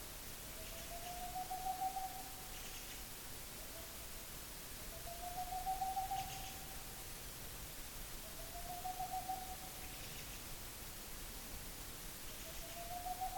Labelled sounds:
Boreal Owl (Aegolius funereus)
- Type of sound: song